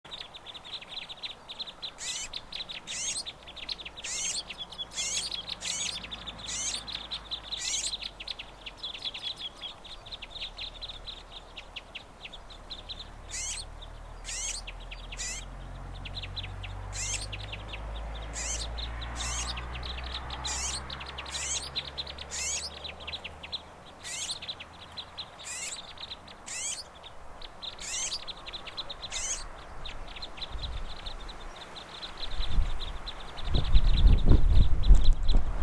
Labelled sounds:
European Serin (Serinus serinus)
- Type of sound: call
- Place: refugio de la serpiente, estepa, Sevilla, Andalucía, Spain
- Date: 2015-01-10
- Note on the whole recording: In a bird feeder. Mountains with forest of Pinus Alepensis. En un comedero de pájaros. Montañas con bosque de Pinus Alepensis